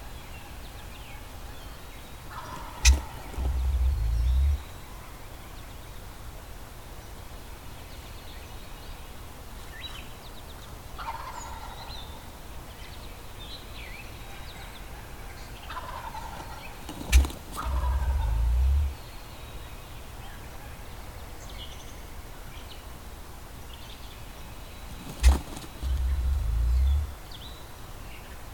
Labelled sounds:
Wild Turkey (Meleagris gallopavo)
- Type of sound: song